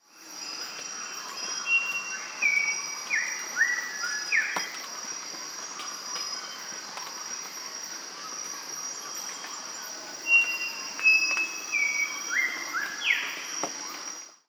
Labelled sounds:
Grey Whistler (Pachycephala simplex)
- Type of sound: song
- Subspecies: griseiceps
- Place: near Malagufuk, Klasow Valley, Sorong, Papua Barat, Indonesia
- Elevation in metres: 100
- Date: 2019-08-19 06:30